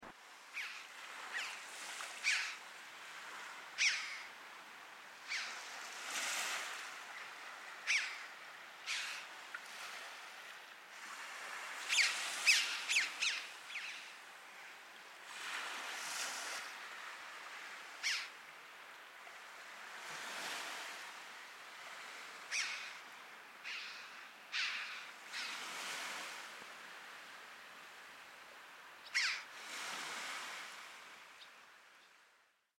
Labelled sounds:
Red-billed Chough (Pyrrhocorax pyrrhocorax)
- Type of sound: call
- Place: Killfarissey Waterford Ireland, Ireland
- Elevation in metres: 100
- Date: 2012-09-02 15:30
- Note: Birds were circling and landing on cliff face near beach